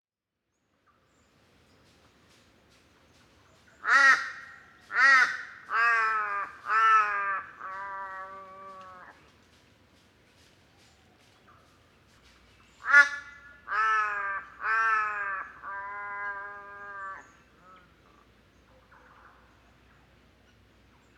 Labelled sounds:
Torresian Crow (Corvus orru)
- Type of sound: call, song
- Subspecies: cecilae
- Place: Coen River, Oyala Thumotang National Park, Queensland, Australia
- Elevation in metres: 80
- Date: 2018-08-30 08:00